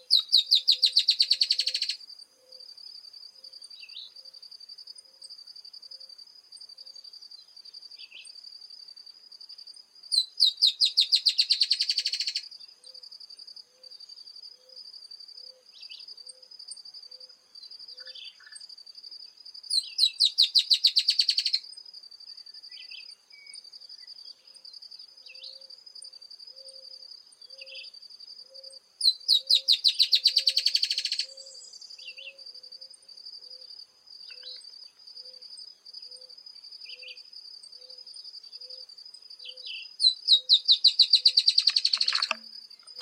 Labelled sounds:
Dusky-tailed Antbird (Drymophila malura)
- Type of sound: song